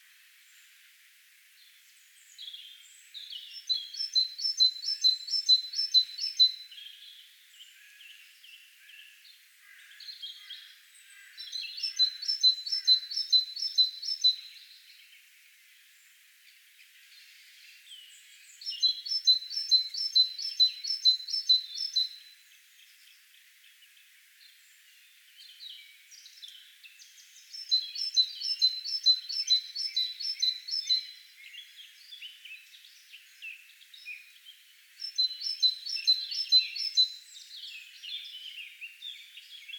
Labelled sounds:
Great Tit (Parus major)
- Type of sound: song